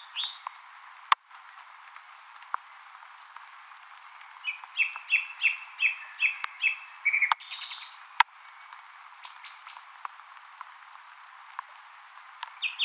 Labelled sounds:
Song Thrush (Turdus philomelos)
- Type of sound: song